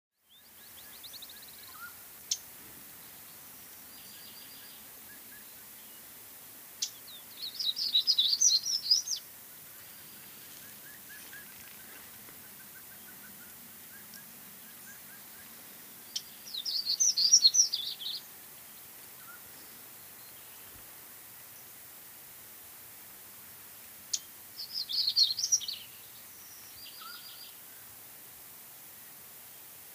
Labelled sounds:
Black-throated Grey Warbler (Setophaga nigrescens)
- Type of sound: call, flight call, song
- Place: Kitchen Creek Rd, south section, Cleveland National Forest, San Diego County, California, United States
- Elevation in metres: 1300
- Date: 2015-04-08 07:45
- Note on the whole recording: in chaparral on hillside, got close at end of recording, presumed migrant flight call in short flight at 3:51.7